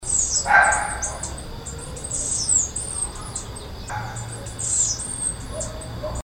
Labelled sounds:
Black-headed Brushfinch (Arremon atricapillus)
- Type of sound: call
- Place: La Vega, Vereda La Libertad (Cundinamarca-Colombia), Colombia
- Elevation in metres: 1500
- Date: 2012-01-07 08:00